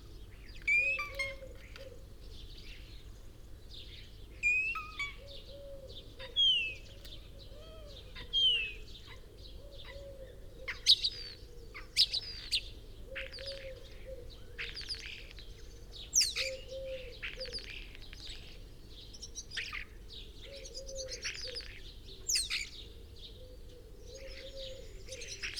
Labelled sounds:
Common Starling (Sturnus vulgaris)